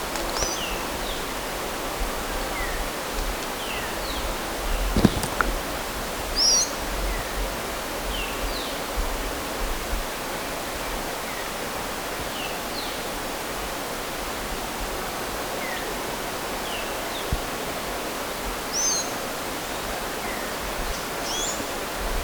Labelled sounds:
Black Saw-wing (Psalidoprocne pristoptera)
- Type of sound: call
- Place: Oriole finch (fly camp) Chita Forest, southern Udzungwa Scarp, Tanzania
- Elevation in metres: 1573
- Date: 2019-07-13 14:15
- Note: Four adult black sawwings and one immature (brown plumage and shorter tailed)